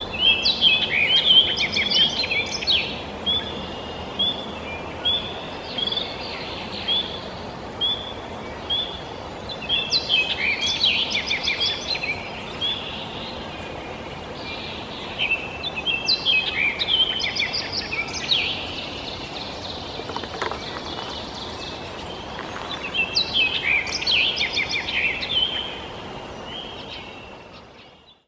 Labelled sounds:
Orchard Oriole (Icterus spurius)
- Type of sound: song
- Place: Assunpink Wildlife Management Area, Monmouth County, New Jersey, United States
- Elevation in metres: 30
- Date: 2016-05-04 08:00